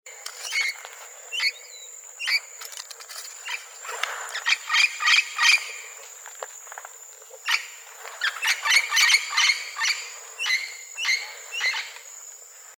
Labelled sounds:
Orange-winged Amazon (Amazona amazonica)
- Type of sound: call
- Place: Puerto Leguízamo, Putumayo, Colombia
- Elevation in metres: 190
- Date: 2020-11-21 08:30